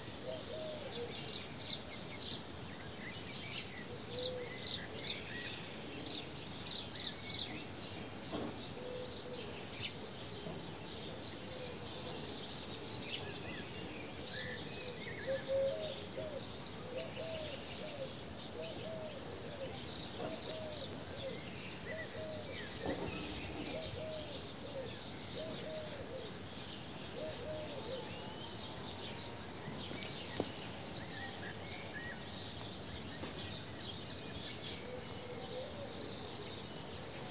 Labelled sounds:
Eurasian Collared Dove (Streptopelia decaocto)
- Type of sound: song